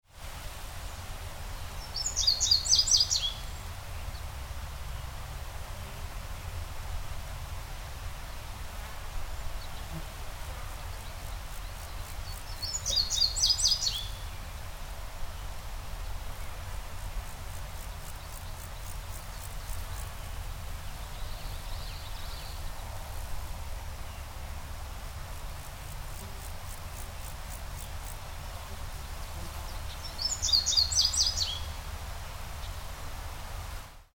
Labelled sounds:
Indigo Bunting (Passerina cyanea)
- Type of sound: song
- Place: Cambridge, Hamilton Division, Ontario, Canada
- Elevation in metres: 280
- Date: 2019-07-13 11:00
- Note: On territory. Background noise is leaves rustling (quite windy)